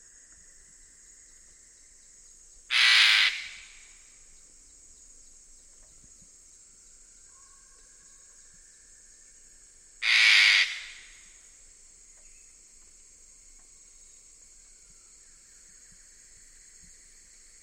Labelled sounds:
Eclectus Parrot (Eclectus roratus)
- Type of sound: call
- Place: Kota Waisai, Kabupaten Raja Ampat, Papua Barat, Indonesia
- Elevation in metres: 30
- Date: 2017-09-06 08:00